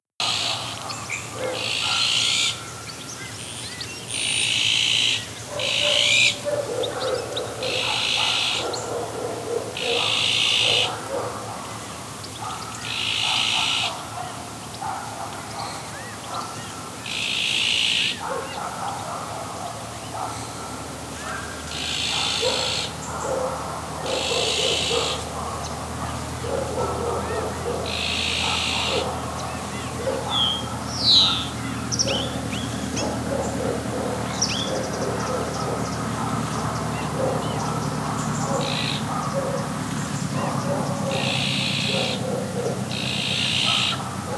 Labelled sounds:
Iberian Magpie (Cyanopica cooki)
- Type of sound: call, flight call
- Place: Santa Maria, Tavira, Faro, Portugal
- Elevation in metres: 10
- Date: 2018-12-12 16:05